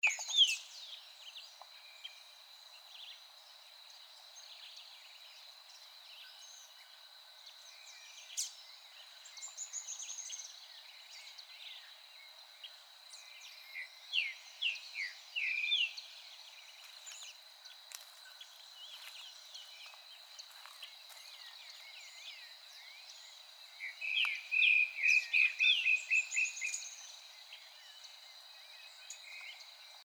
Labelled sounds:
Brown Tinamou (Crypturellus obsoletus)
- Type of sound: song
- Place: São Luiz do Paraitinga, São Paulo, Brazil
- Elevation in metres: 1000
- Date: 2011-11-17 09:00